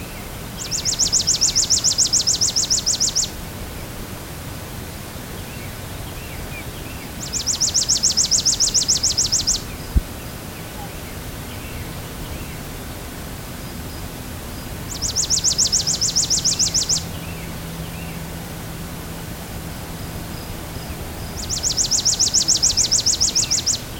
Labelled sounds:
Chipping Sparrow (Spizella passerina)
- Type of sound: song
- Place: Sandy Hook, Monmouth Co., NJ, United States
- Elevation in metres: 0
- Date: 2020-07-09 08:00